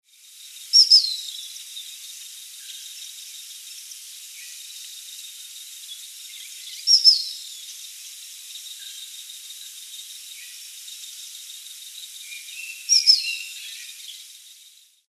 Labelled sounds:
Plumbeous Kite (Ictinia plumbea)
- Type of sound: song
- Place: Reserva Arroyo Blanco-Las Ninas, Amambay, Paraguay
- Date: 2000-10-29